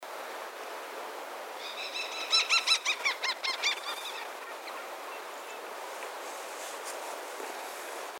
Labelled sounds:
Eleonora's Falcon (Falco eleonorae)
- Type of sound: call
- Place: Serra de Tramuntana (near Andratx), Illes Balears, Illes Balears, Spain
- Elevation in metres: 80
- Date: 2016-04-27 13:00